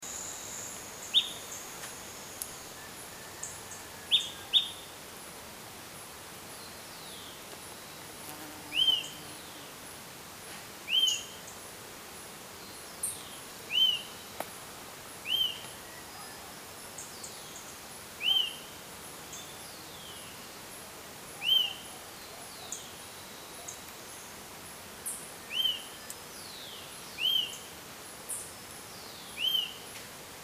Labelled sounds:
Smoke-colored Pewee (Contopus fumigatus)
- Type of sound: song
- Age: adult
- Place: Mindo, Pichincha, Ecuador
- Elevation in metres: 2050
- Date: 2020-02-24 09:00